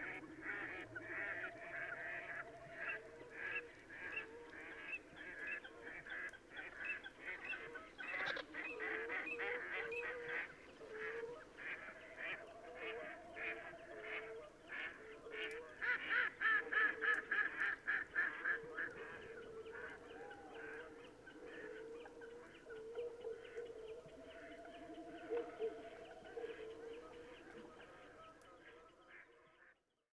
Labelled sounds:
Tawny Owl (Strix aluco)